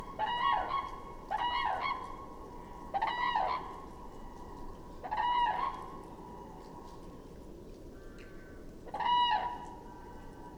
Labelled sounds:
Common Crane (Grus grus)
- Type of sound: call
- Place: Degernäs, Umeå, Västerbottens län, Sweden
- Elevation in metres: 10
- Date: 2018-04-17 12:00